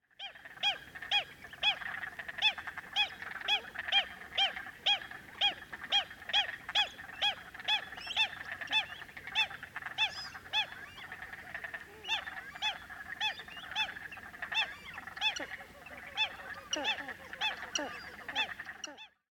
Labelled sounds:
Pied Stilt (Himantopus leucocephalus)
- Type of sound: call
- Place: Lake Cargelligo, New South Wales, Australia
- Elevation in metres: 170
- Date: 2013-10-11 19:30